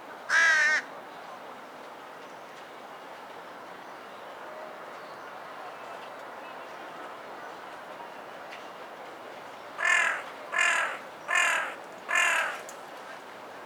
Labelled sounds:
Carrion Crow (Corvus corone)
- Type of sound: call